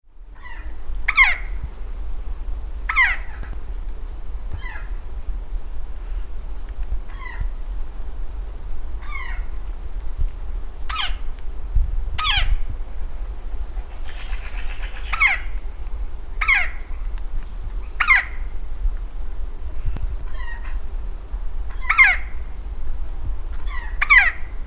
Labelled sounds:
Powerful Woodpecker (Campephilus pollens)
- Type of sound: Call
- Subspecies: peruvianus
- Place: Monte Potrero, Huanuco, Peru
- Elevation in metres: 3300
- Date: 2009-05-12 13:50
- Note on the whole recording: Female (male in BG)